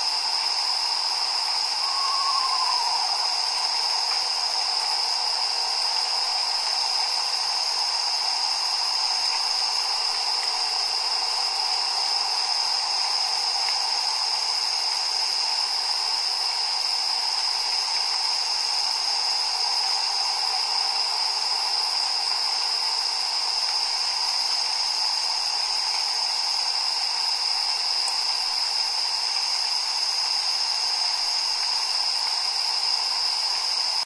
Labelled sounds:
Eastern Screech Owl (Megascops asio)
- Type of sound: song